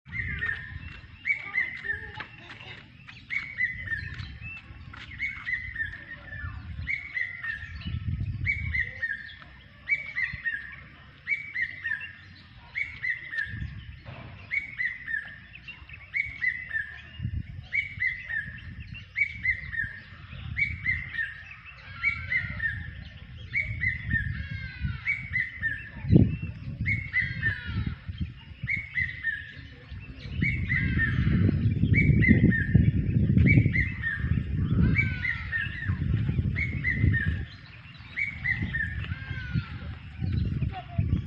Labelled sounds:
Red-chested Cuckoo (Cuculus solitarius)
- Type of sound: song
- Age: adult
- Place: Mandegee farm, oloitoktok, Kenya
- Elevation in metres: 1500
- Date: 2020-12-03 17:09